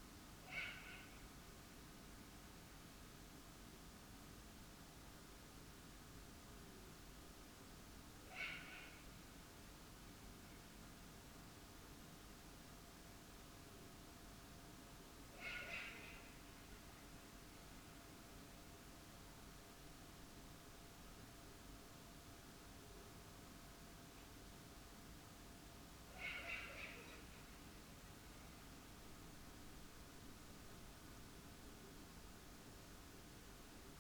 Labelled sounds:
Eurasian Eagle-Owl (Bubo bubo)
- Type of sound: flight call